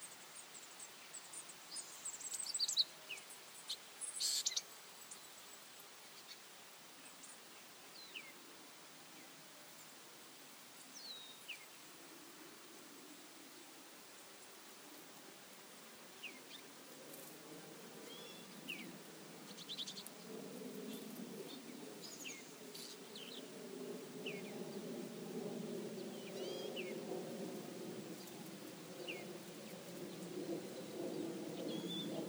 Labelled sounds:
Bewick's Wren (Thryomanes bewickii)